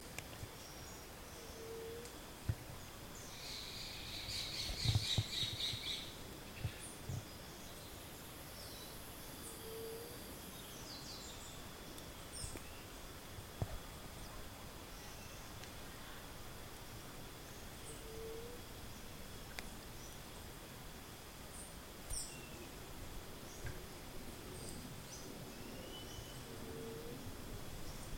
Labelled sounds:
White-tipped Dove (Leptotila verreauxi)
- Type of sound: song
- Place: Cortijo de San José, Sabaneta, Antioquia, Colombia
- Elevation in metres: 1700
- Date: 2014-10-04 17:26
- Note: Near to a creek, there have been sighted individuals of Eared Dove (Zenaida auriculata). But White-tipped Dove (Leptotila verreauxi) has been seen too